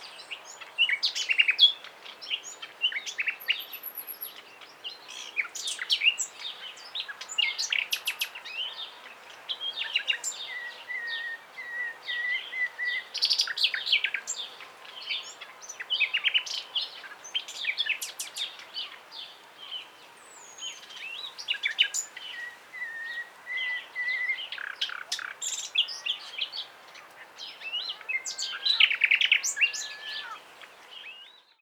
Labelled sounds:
Common Nightingale (Luscinia megarhynchos)
- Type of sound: song